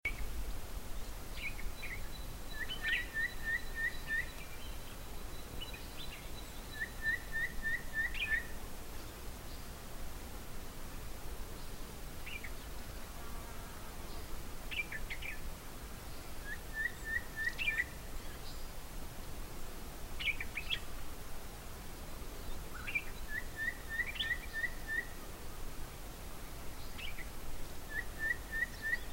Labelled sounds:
Cape Batis (Batis capensis)
- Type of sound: call
- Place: Graaff-Reinet, Western District, Eastern Cape, South Africa
- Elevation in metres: 950
- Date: 2016-01-31 08:30